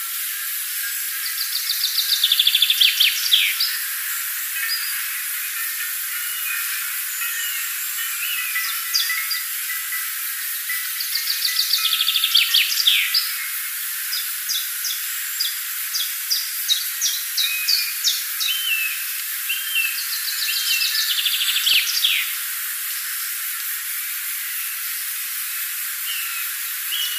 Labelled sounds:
Common Buzzard (Buteo buteo)
- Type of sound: call
- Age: juvenile
- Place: Pagolle, Pyrénées-Atlantiques, Aquitaine, France
- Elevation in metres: 600
- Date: 2013-07-24 10:00
- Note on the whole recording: A bird of prey (I suppose !) is audible at various moments of the recording: 0.06 to 0.09; 0.17 to 0.20; 0.26 to 0.28; 0.37 to 0.39; 1.01 to 1.03; 1.10 to 1.14; 1.58 to 2.00. Would it be Accipiter gentilis?